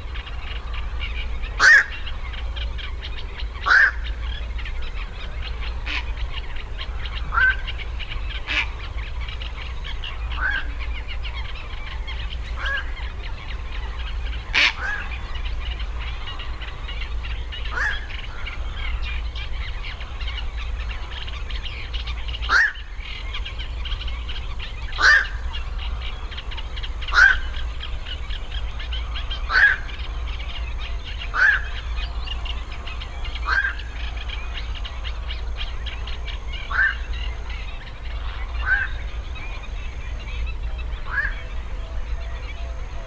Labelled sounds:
Black-crowned Night Heron (Nycticorax nycticorax)
- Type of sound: flight call